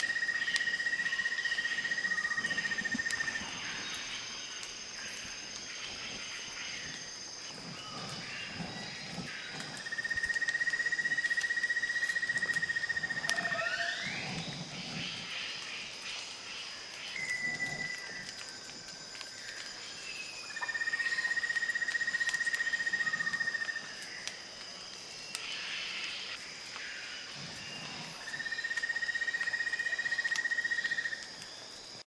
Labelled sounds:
White-necked Puffbird (Notharchus hyperrhynchus)
- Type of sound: song